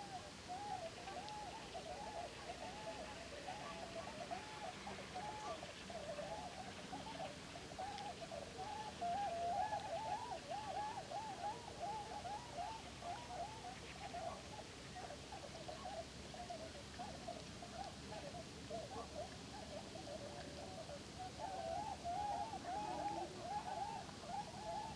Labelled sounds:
Tundra Swan (Cygnus columbianus)
- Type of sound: nocturnal flight call